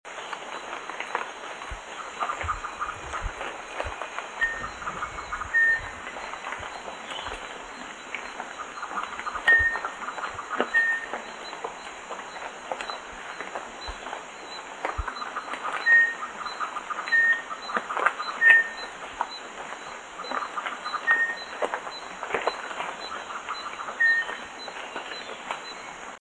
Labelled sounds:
Song Wren (Cyphorhinus phaeocephalus)
- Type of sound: song
- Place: Hotel Valle Escondido, Costa Rica
- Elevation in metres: 400
- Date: 2002-07-21